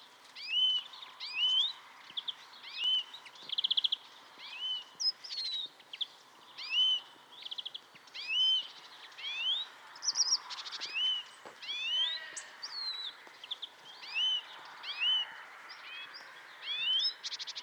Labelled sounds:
European Greenfinch (Chloris chloris)